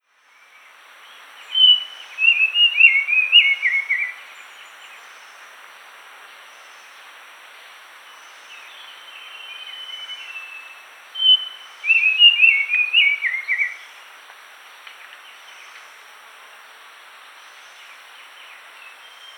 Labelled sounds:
Pale Blue Flycatcher (Cyornis unicolor)
- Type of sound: song
- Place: Doi Lang West Slope, Doi Pha Hom Pok National Park, Fang, Chiang Mai, Thailand
- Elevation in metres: 1700
- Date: 2023-04-12 14:12